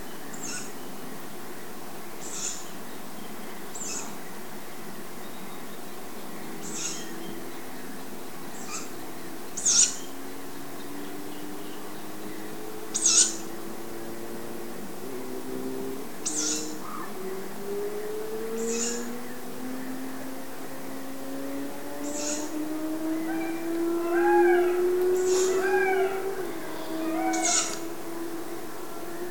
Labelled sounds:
Tawny Owl (Strix aluco)
- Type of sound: begging call
- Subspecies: sylvatica
- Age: juvenile
- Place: Hickling Broad NNR, United Kingdom
- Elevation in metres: 0
- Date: 2022-06-21 21:50